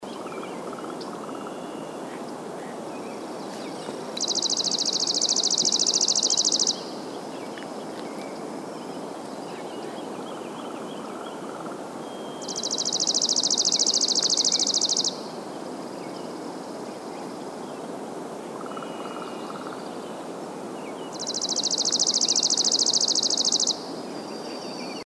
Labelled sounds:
Chipping Sparrow (Spizella passerina)
- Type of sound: call, song
- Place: Improvement District No. 12 (near Jasper), Division No. 15, Alberta, Canada
- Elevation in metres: 1400
- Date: 2018-05-21 07:00